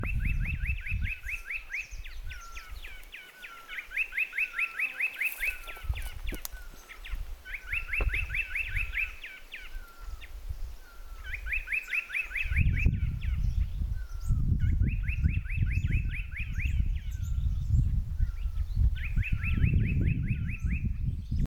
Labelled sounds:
Spot-breasted Parrotbill (Paradoxornis guttaticollis)
- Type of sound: call
- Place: Falam, Falam, Chin State, Myanmar
- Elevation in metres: 1500
- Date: 2017-03-17 07:30